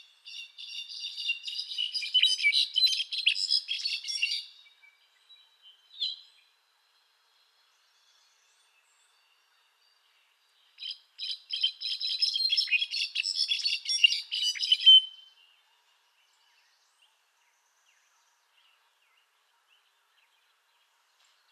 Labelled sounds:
Brown-backed Solitaire (Myadestes occidentalis)
- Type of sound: song